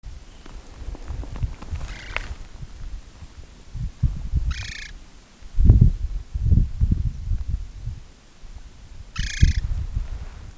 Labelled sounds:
Pallid Harrier (Circus macrourus)
- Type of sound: flight call
- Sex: male
- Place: Ayteke Bi District, Aktobe, Kazakhstan
- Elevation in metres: 190
- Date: 2014-04-28 16:30